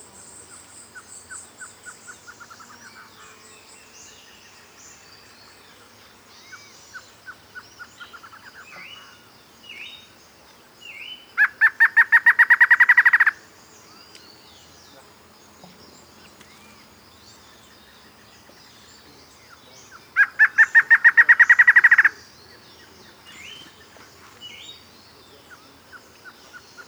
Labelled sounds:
Planalto Slaty Antshrike (Thamnophilus pelzelni)
- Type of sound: song